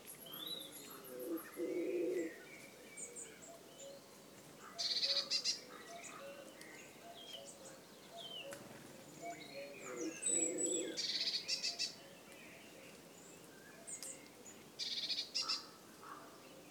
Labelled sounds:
Common Wood Pigeon (Columba palumbus)
- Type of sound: song